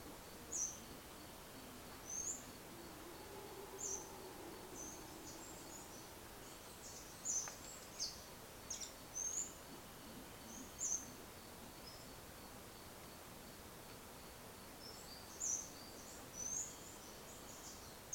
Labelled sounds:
Longuemare's Sunangel (Heliangelus clarisse)